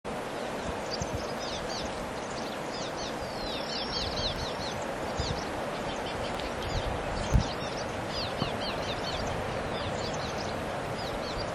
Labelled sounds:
Thick-billed Siskin (Spinus crassirostris)
- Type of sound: song
- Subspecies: amadoni
- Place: Manthanay, near Yanahuara, Cuzco, Peru
- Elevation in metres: 4050
- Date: 2006-04-20 10:00
- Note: Several birds present